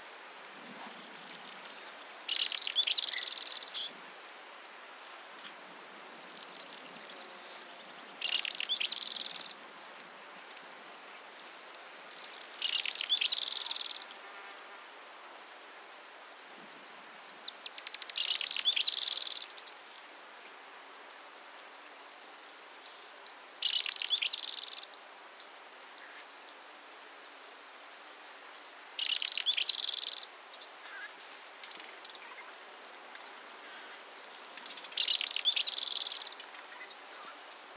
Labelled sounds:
Black-throated Flowerpiercer (Diglossa brunneiventris)
- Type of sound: song